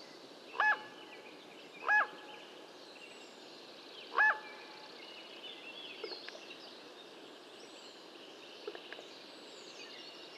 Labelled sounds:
Northern Raven (Corvus corax)
- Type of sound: call